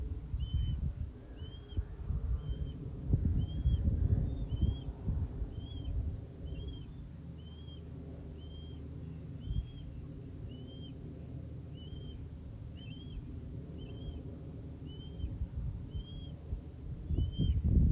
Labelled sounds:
Western Osprey (Pandion haliaetus)
- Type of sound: call
- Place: Harborough District (near Caldecott), Leicestershire, England, United Kingdom
- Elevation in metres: 70
- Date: 2023-08-15 10:30